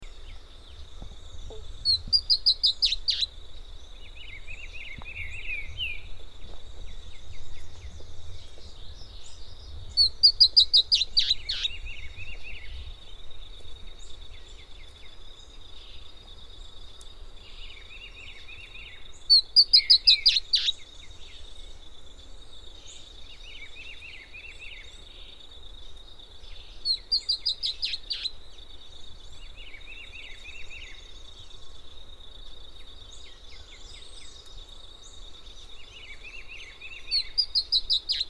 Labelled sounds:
Bertoni's Antbird (Drymophila rubricollis)
- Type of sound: song
- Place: Forestal Belga (Cruce Caballero), San Pedro, Misiones, Argentina
- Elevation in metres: 420
- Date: 2019-10-12 10:00
- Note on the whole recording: BLL518-20 "AVES ARGENTINAS/AOP Inventario Fauna"